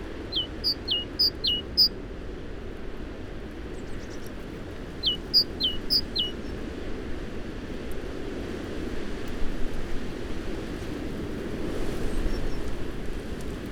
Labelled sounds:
Great Tit (Parus major)
- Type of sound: call